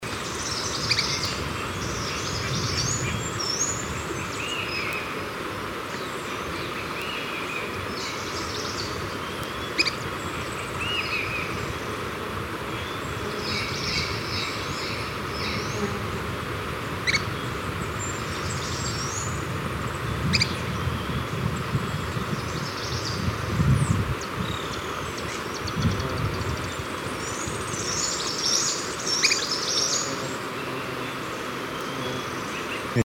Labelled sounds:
Sulphur-bellied Tyrannulet (Mecocerculus minor)
- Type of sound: call
- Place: Napo: pass of Cord. de los Guacamayos, Ecuador
- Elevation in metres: 2300
- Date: 1990-12-11 06:15